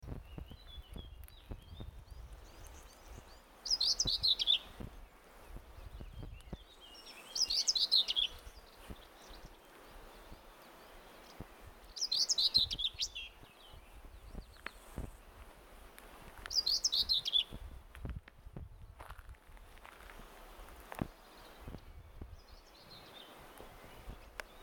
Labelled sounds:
Common Whitethroat (Curruca communis)
- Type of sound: song
- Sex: male
- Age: adult
- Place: Sierra de Béjar (near Candelario), Salamanca, Castilla y León, Spain
- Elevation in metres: 1240
- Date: 2020-05-20 09:30